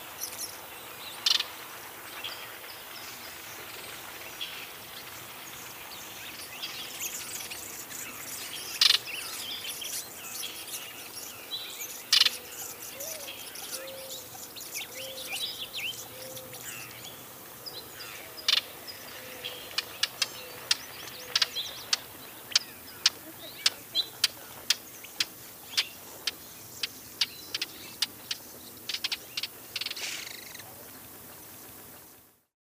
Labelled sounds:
Hooded Oriole (Icterus cucullatus)